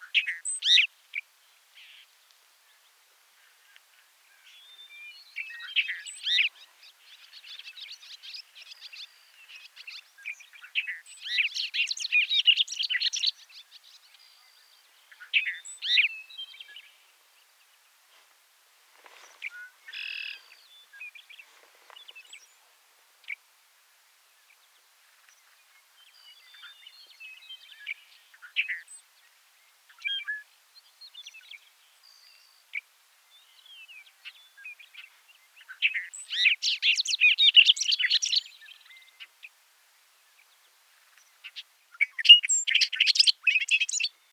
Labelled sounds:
Bobolink (Dolichonyx oryzivorus)
- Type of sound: song